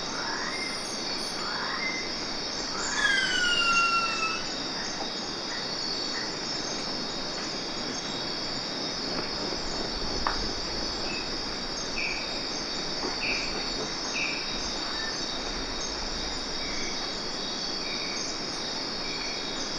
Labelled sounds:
Fearful Owl (Asio solomonensis)